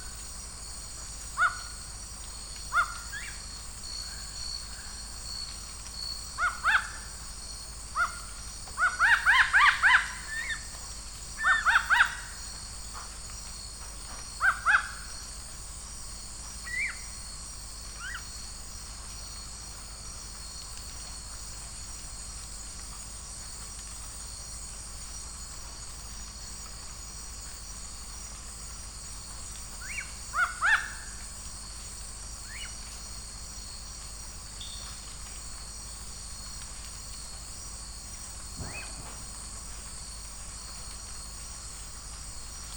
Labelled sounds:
Bushy-crested Hornbill (Anorrhinus galeritus)
- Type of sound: call